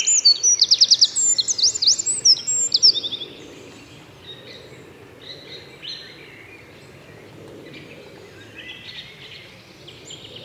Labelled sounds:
Eurasian Wren (Troglodytes troglodytes)
- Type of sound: song